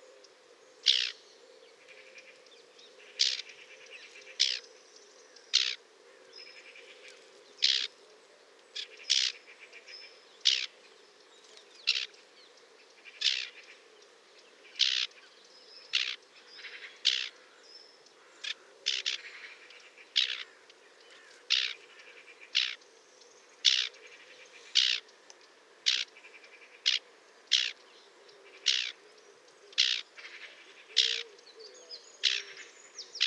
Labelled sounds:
Eurasian Reed Warbler (Acrocephalus scirpaceus)